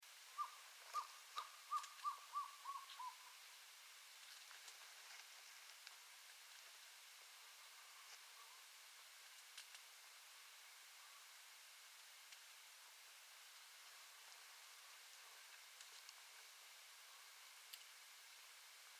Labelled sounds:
Western Screech Owl (Megascops kennicottii)
- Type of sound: song
- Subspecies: aikeni
- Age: adult
- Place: Las Cienegas NCA (lower Cienega Creek), Pima County, Arizona, United States
- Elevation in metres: 1300
- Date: 2020-09-24 04:30
- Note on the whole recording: not seen; some cosmetic editing and intervals shortened